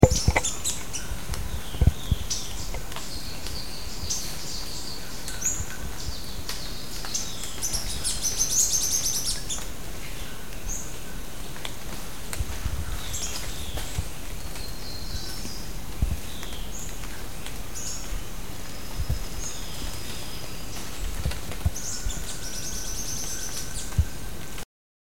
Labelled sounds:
Bay-ringed Tyrannulet (Phylloscartes sylviolus)
- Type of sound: song
- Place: Ribeirão Grande, Ribeirão Grande, São Paulo, Brazil
- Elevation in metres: 700
- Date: 2013-11-03 08:30